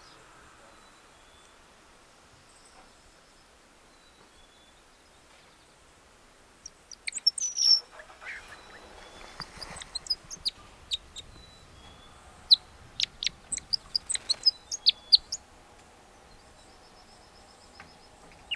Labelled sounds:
Red Crossbill (Loxia curvirostra)